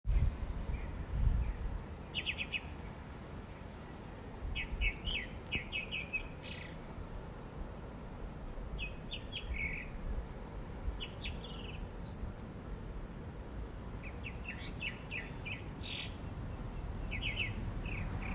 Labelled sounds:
Tropical Mockingbird (Mimus gilvus)
- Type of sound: song
- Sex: male
- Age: adult
- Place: La Désirade, Canton de Saint-François, Grande-Terre, France
- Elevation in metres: 10
- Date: 2022-06-17 16:05